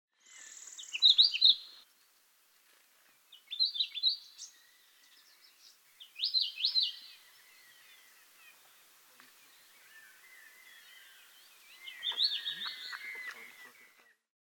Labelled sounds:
Whistler's Warbler (Phylloscopus whistleri)
- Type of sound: song
- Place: Upper Mandala road, Arrunachal Pradesh, India
- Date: 2018-04-05 07:00